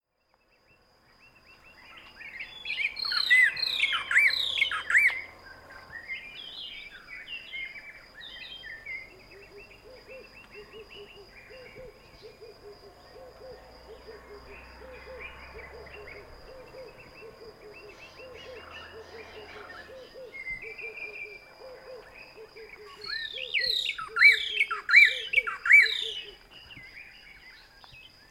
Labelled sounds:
White-browed Robin-Chat (Cossypha heuglini)
- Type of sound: song
- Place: Karatu, Arusha Region, Tanzania
- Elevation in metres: 1300
- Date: 2019-02-13 06:30
- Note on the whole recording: Adult and juveniles; former giving bursts of song at dawn whilst taking insects from light under dense shade a campsite